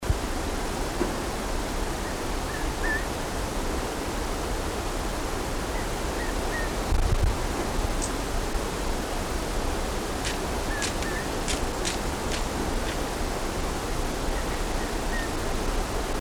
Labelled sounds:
Tawny Antpitta (Grallaria quitensis)
- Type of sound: song
- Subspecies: quitensis
- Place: El Bosque, Reserva Zona Alta Rio Quindio, Quindio, Colombia
- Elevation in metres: 3400
- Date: 1998-11-20 10:32